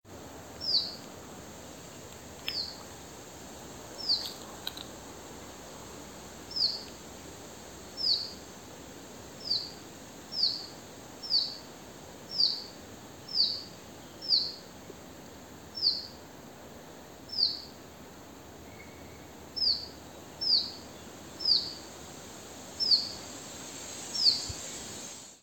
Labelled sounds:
Iberian Chiffchaff (Phylloscopus ibericus)
- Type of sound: call
- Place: Gijón (near Deva), Asturias, Principado de Asturias, Spain
- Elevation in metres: 180
- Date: 2020-07-06 19:38